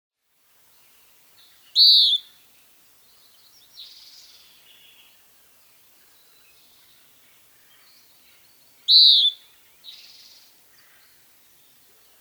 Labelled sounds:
Western Wood Pewee (Contopus sordidulus)
- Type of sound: call
- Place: Mount Laguna, Desert View Rd, San Diego County, California, United States
- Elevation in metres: 1800
- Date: 2022-06-08 05:40